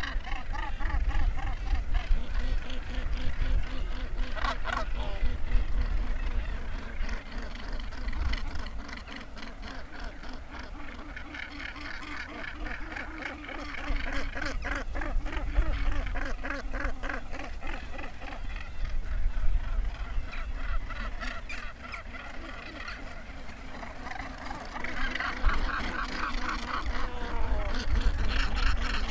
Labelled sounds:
Northern Gannet (Morus bassanus)